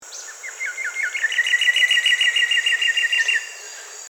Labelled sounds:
Scarlet-rumped Cacique (Cacicus microrhynchus)
- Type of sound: song
- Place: Achiote Road, Colón, Panama
- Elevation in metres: 50
- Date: 2009-03-25 09:10